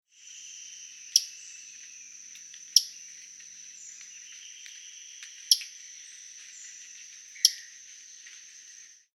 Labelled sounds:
Common Tody-Flycatcher (Todirostrum cinereum)
- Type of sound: call
- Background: Dusky Antbird (Cercomacroides tyrannina)
- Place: Carara NP area, Puntarenas, Costa Rica
- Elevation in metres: 10
- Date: 2010-03-23 06:15
- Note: (Background: Dusky Antbird, Slate-headed Tody Flycatcher)